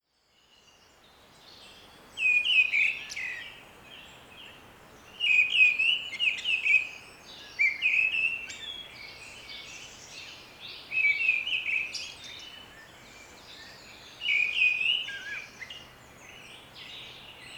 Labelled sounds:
Mistle Thrush (Turdus viscivorus)
- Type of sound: song
- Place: Yarner Wood, Dartmoor, Devon, United Kingdom
- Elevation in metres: 220
- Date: 2015-04-06 07:00